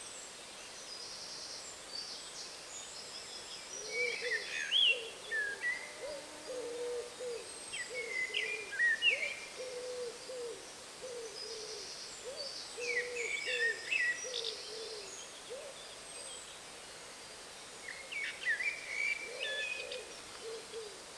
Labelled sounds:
Common Blackbird (Turdus merula)
- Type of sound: song